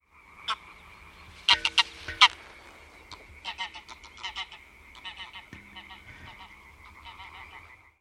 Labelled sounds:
Greylag Goose (Anser anser)
- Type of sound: flight call
- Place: Laascher See, Hoehbeck, Niedersachsen, Germany
- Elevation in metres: 20
- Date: 2016-05-06 21:30